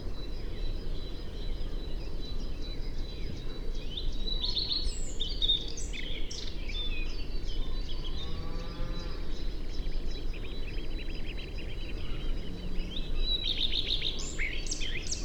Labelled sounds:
Common Redstart (Phoenicurus phoenicurus)
- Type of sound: song